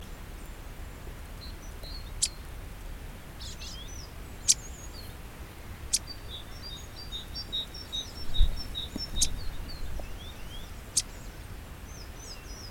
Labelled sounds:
Cetti's Warbler (Cettia cetti)
- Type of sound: call
- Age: juvenile
- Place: Holme Bird observatory, Kings Lynn, Norfolk United Kingdom., United Kingdom
- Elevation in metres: 0
- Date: 2020-06-02 11:00